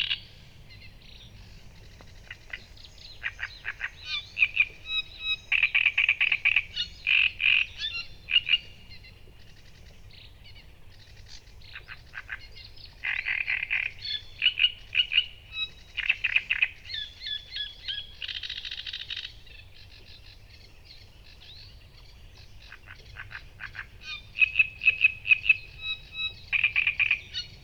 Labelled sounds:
Great Reed Warbler (Acrocephalus arundinaceus)
- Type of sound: song